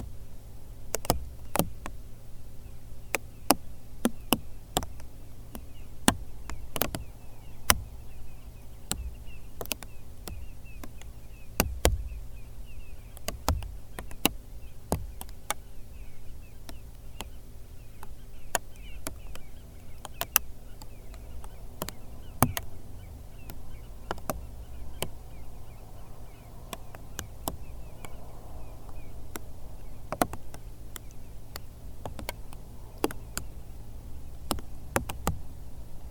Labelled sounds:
Ruddy Turnstone (Arenaria interpres)